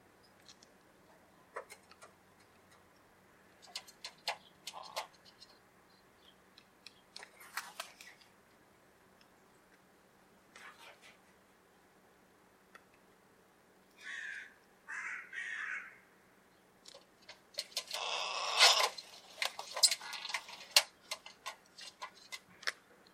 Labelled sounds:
Hooded Crow (Corvus cornix)